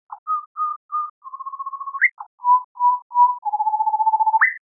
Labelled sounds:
Rufous-and-white Wren (Thryophilus rufalbus)
- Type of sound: song
- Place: Santa Rosa National Park, Costa Rica